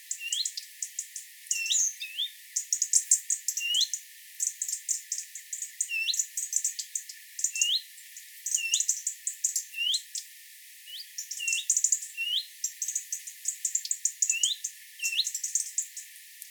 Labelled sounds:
Common Redstart (Phoenicurus phoenicurus)